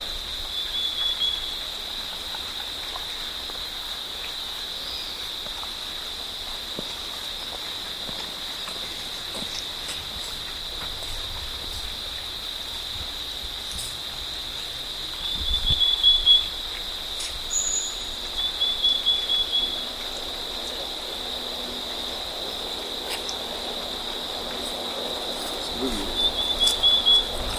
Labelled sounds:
Purple-throated Euphonia (Euphonia chlorotica)
- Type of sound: call
- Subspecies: taczanowskii
- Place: Affluente area, San Martin, Peru
- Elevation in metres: 1200
- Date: 2014-05-18 10:00